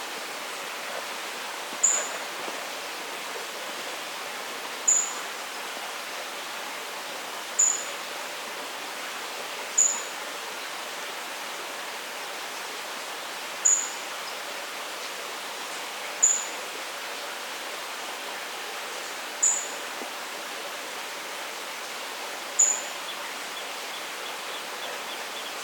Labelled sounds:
Pacific-slope Flycatcher (Empidonax difficilis)
- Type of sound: call
- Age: adult
- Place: Big Dalton Canyon, Glendora, Los Angeles County, California, United States
- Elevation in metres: 380
- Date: 2020-03-14 14:59
- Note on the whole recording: Relatively uncommon, high-pitched calls by a bird seen at a range of about three meters along a creek. Riparian area with willows alders, coast live oaks, and chaparral. Equipment: Sony PCM-M10 and a Sennheiser ME67. Edits: trimmed and normalized to -3 dB